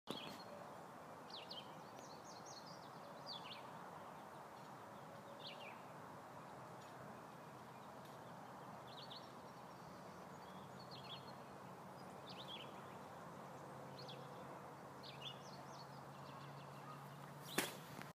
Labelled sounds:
Red-eyed Vireo (Vireo olivaceus)
- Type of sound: song
- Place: Pittsburgh, Allegheny County, Pennsylvania, United States
- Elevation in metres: 340
- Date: 2015-05-03 18:30